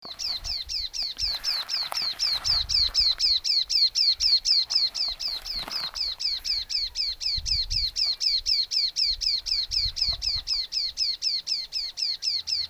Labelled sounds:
Rufous-eared Warbler (Malcorus pectoralis)
- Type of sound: call
- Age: adult
- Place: Florisbad Quarternary Research Station, patch with karroid shrubs and thorn trees, Soutpan, Free State, South Africa
- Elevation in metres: 1300
- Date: 2021-10-15 06:00